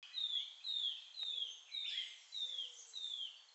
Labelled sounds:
Montserrat Oriole (Icterus oberi)
- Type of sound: call, song
- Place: South Soufriere Hills, Montserrat, United Kingdom
- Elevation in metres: 550
- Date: 2012-04-25 13:45
- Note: Local breeder